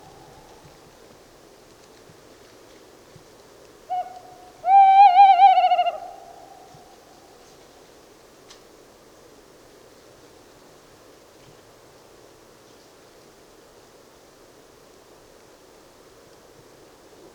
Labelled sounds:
Tawny Owl (Strix aluco)
- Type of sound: song